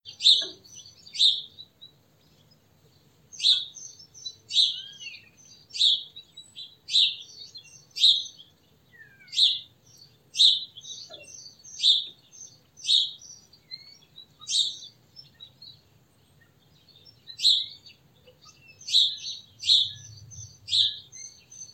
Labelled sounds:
House Sparrow (Passer domesticus)
- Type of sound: call
- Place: Cuenca Alta del Manzanares (near Soto del Real), Madrid, Comunidad de Madrid, Spain
- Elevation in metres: 950
- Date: 2020-04-14 16:31